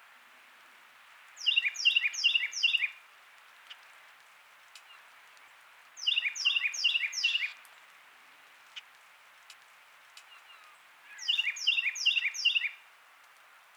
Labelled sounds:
Carolina Wren (Thryothorus ludovicianus)
- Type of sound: song
- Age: adult
- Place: Long Island (near Northport), Suffolk County, New York, United States
- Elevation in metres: 0
- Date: 2020-02-26 07:00
- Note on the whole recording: Carolina Wren calling from Groundselbush/Redcedar shrubby area between salt marsh and beach. Slight amplification and high pass filter